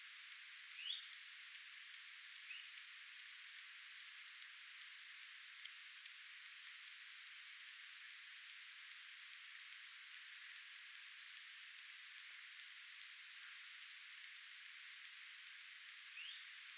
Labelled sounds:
Common Chiffchaff (Phylloscopus collybita)
- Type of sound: call
- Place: Stadtwald Augsburg, WEST OF LANGES GERÄUMT, Germany
- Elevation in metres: 500
- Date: 2015-08-04 18:30